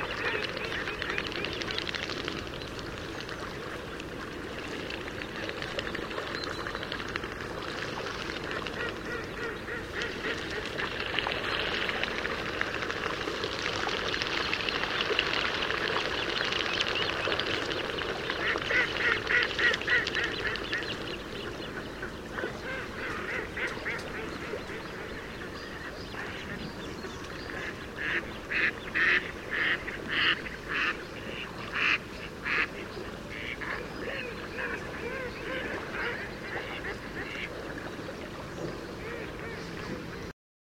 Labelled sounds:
Mallard (Anas platyrhynchos)
- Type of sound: call